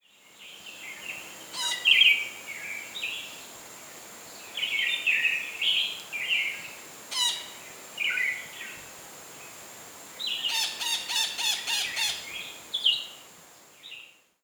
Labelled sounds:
Echo Parakeet (Psittacula eques)
- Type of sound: call, flight call
- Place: Plaines Wilhems, Mauritius
- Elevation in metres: 700
- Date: 2014-11-12 17:00